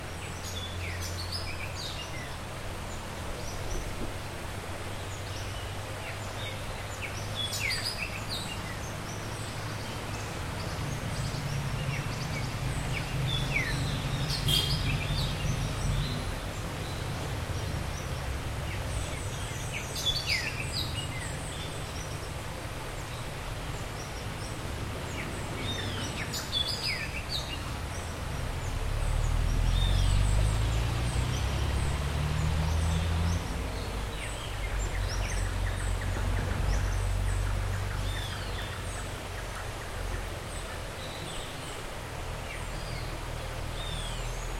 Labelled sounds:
Olivaceous Saltator (Saltator olivascens)
- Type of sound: song
- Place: Distracción, La Guajira, Colombia
- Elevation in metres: 220
- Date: 2016-06-29 06:00
- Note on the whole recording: Many individuals were observed and heard on arid scrub near a creek. Recording distcance aprox 10 meters